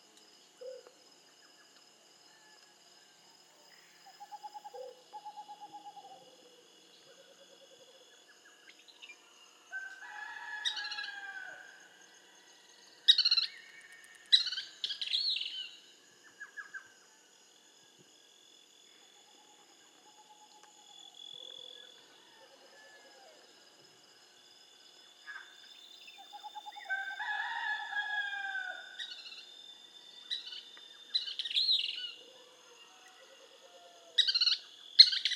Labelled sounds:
Elf Owl (Micrathene whitneyi)
- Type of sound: call